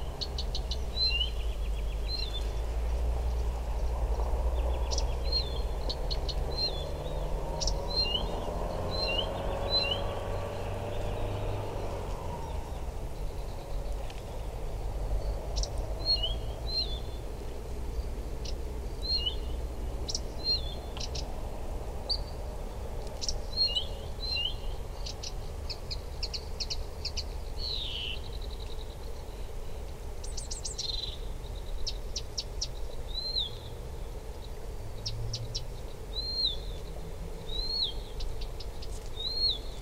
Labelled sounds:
Blyth's Reed Warbler (Acrocephalus dumetorum)